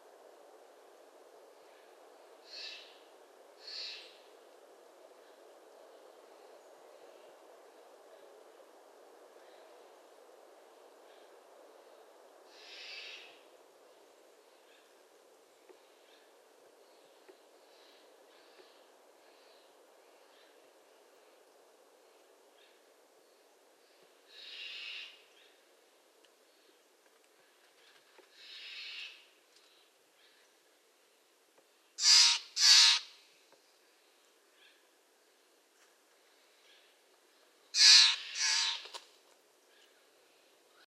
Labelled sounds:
Steller's Jay (Cyanocitta stelleri)
- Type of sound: call